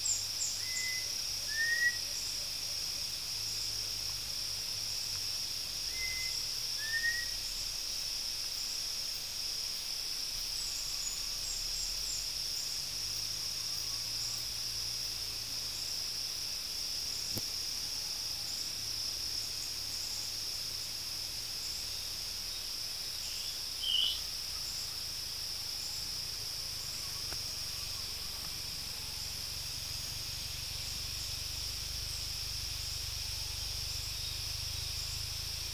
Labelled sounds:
Rusty-breasted Cuckoo (Cacomantis sepulcralis)
- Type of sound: call, song
- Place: Nug As Alcoy Cebu, Philippines
- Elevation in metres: 150
- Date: 2018-06-01 09:30
- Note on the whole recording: Song and shrill call